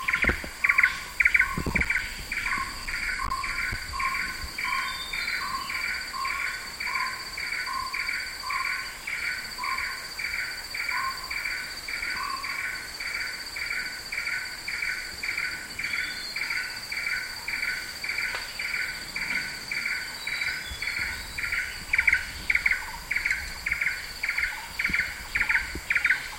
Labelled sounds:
Blue-eared Barbet (Psilopogon duvaucelii)
- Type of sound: call
- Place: Bukit Tinggi, Bentong, Pahang, Malaysia
- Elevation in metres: 900
- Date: 2014-07-29 08:00